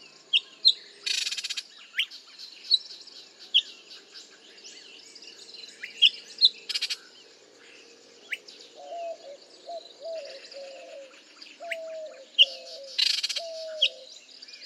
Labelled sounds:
Streak-backed Oriole (Icterus pustulatus)
- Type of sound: dawn song